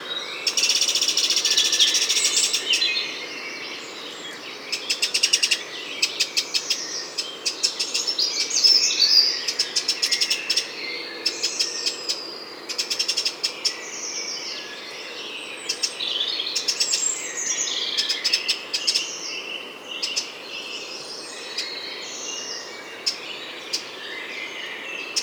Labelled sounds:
Eurasian Wren (Troglodytes troglodytes)
- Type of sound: alarm call
- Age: adult
- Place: Norsey Wood, Essex, United Kingdom
- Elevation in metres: 90
- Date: 2024-04-29 06:20
- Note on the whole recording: Calling from within fairly low down in an area of woodland adjacent to a path. Many thanks to David M for confirmation of the species. Original question: Is this wren alarm call? Many thanks